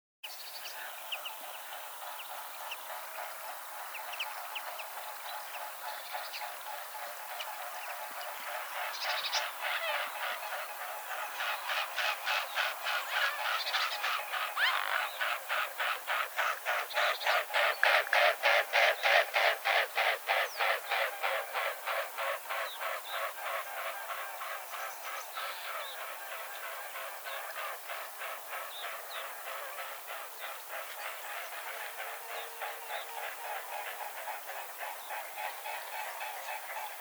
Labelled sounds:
Mute Swan (Cygnus olor)
- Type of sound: flight call
- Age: adult
- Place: Zellsee S, Weilheim-Schongau (near Wessobrunn), Oberbayern, Bayern, Germany
- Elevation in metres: 600
- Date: 2019-10-18 09:04
- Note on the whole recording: two Swans flying together